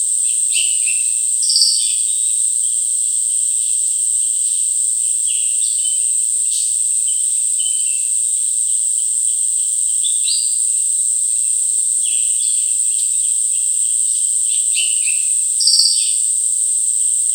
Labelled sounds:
Green Twinspot (Mandingoa nitidula)
- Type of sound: call
- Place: Jozani Forest NP, Kusini, Unguja South Region, Tanzania
- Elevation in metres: 20
- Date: 2021-01-07 07:38